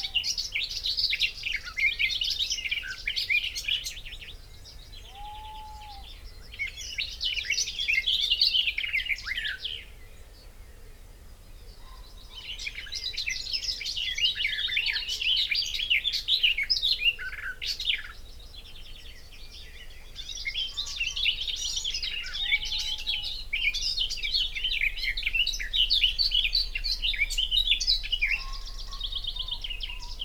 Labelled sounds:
Garden Warbler (Sylvia borin)
- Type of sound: song